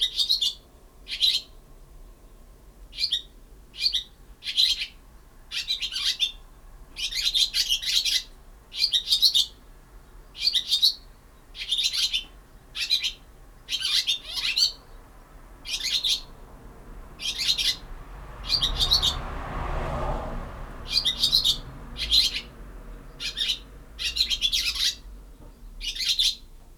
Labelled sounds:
Barn Swallow (Hirundo rustica)
- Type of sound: call